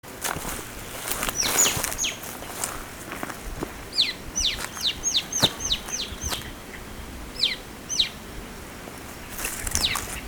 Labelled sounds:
Mountain Bulbul (Ixos mcclellandii)
- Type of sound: call
- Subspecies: tickelli
- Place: Tatkon, Yamethin, Naypyidaw Union Territory, Myanmar
- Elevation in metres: 440
- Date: 2015-10-27 10:00